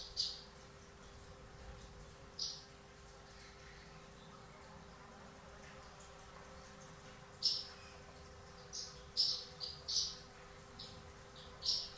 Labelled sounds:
Eurasian Crag Martin (Ptyonoprogne rupestris)